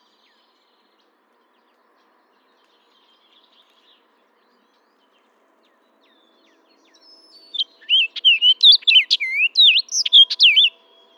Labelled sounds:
Orchard Oriole (Icterus spurius)
- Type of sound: song